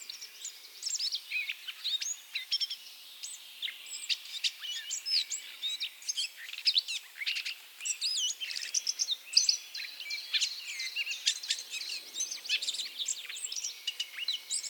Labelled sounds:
Eurasian Blackcap (Sylvia atricapilla)